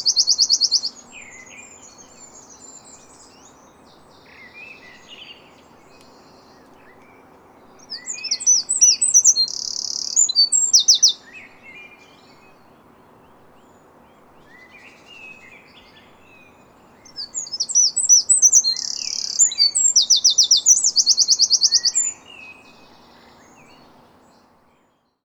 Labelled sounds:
Eurasian Wren (Troglodytes troglodytes)
- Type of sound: song